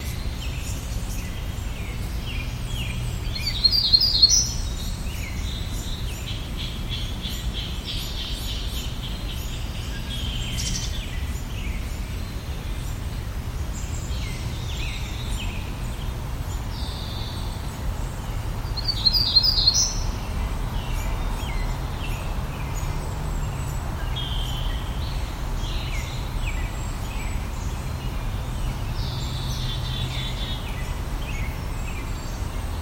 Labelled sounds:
Black-throated Grey Warbler (Setophaga nigrescens)
- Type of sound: song
- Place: Edmonds, Snohomish County, Washington, United States
- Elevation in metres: 130
- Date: 2021-06-20 08:21